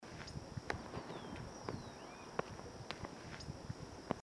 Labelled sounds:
Blue Grosbeak (Passerina caerulea)
- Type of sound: call
- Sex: female
- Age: adult
- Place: Quebrada Estero, El Porvenir, San Ramón, San Ramón, Provincia de Alajuela, Costa Rica
- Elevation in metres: 1100
- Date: 2020-03-17 07:30